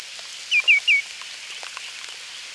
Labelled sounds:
Common Greenshank (Tringa nebularia)
- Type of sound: call
- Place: Nordfriesland (near Tönning), Schleswig-Holstein, Germany
- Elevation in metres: 0
- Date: 2023-08-24 18:30
- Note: call out of multi-species flock of resting waders